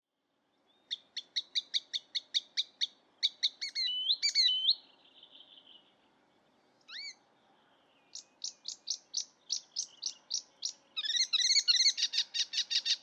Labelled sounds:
Blyth's Reed Warbler (Acrocephalus dumetorum)
- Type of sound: song
- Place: Ängsbacka, Umeå Municipality, Västerbottens län, Sweden
- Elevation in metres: 0
- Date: 2023-06-15 21:00
- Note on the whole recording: SNR 67dB (ISO/ITU). Not 100% sure about the id of this bird. The song is phrased and articulted as expected for BW, but the tempo is high and the reportoire of themes untypical and a bit limited for BW. Potential alternatives could be (slow singing) Marsh Warbler or Icterine Warbler. The bird was singing from within a dense willow brush stand but not seen well